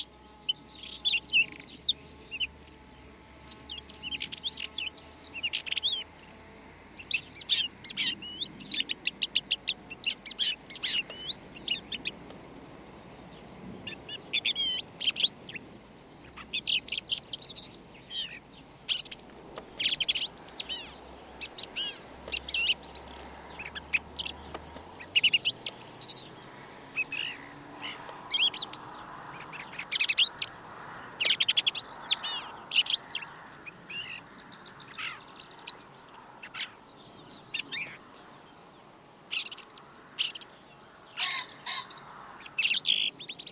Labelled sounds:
Red-backed Shrike (Lanius collurio)